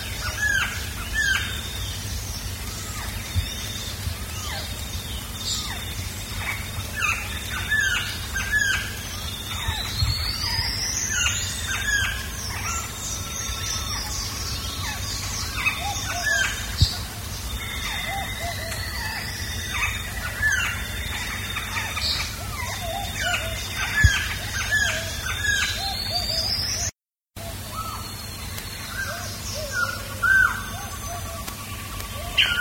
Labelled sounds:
Crested Quetzal (Pharomachrus antisianus)
- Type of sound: call